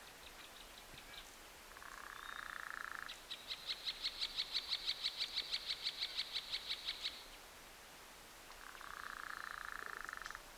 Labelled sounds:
Dot-fronted Woodpecker (Veniliornis frontalis)
- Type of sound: call, drumming
- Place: Lagunillas, Cordillera, Santa Cruz Department, Bolivia
- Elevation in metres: 1000
- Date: 2022-06-02 17:48